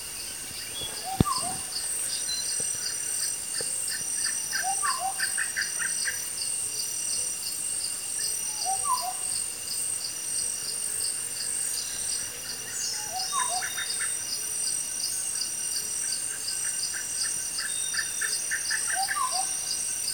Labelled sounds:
Black-winged Oriole (Oriolus nigripennis)
- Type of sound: masl approx song
- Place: Nsuta, Ghana
- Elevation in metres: 60
- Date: 2021-11-06 08:30